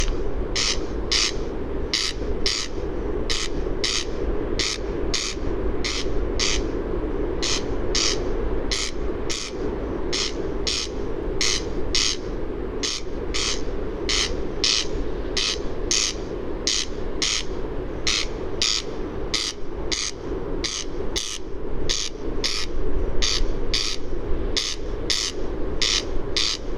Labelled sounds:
Corn Crake (Crex crex)
- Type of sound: call
- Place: Tory Island, County Donegal, County Donegal, Ireland
- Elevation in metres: 10
- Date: 2021-06-06 13:00